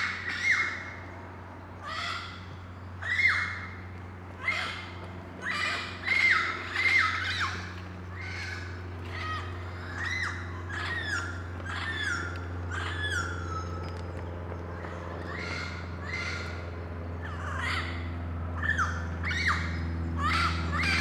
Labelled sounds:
Yellow-headed Amazon (Amazona oratrix)
- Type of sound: call